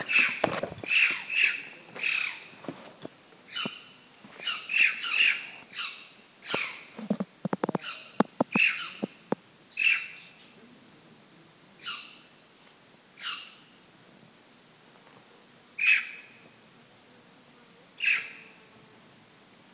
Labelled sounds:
Black-throated Magpie-Jay (Calocitta colliei)
- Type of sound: call
- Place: Cañón Cieneguilla, Alamos, Sonora, MX, Mexico
- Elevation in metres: 550
- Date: 2015-12-20 11:00
- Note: Amplified 15dB. Segments cut to remove pishing/whistling